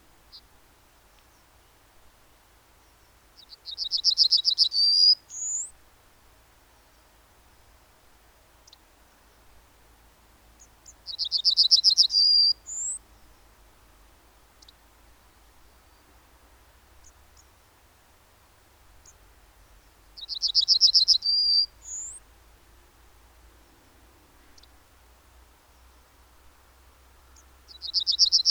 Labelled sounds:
Yellowhammer (Emberiza citrinella)